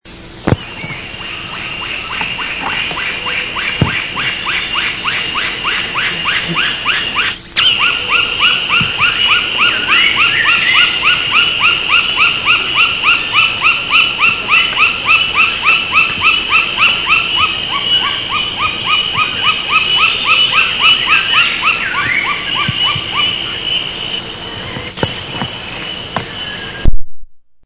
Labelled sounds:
Plain-winged Woodcreeper (Dendrocincla turdina)
- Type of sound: song
- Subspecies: taunayi
- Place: Engenho Cachoeira Linda, Barreiros, Pernambuco, Brazil
- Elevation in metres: 80
- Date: 2006-02-18 10:00